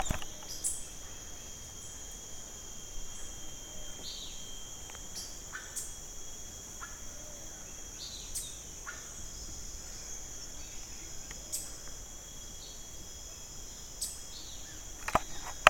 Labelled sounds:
Blackish Pewee (Contopus nigrescens)
- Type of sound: song
- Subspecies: nigrescens
- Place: Ridge south of Miazi, Nangaritza, Zamora-Chinchipe, Ecuador
- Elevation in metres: 1100
- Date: 2017-10-09 08:30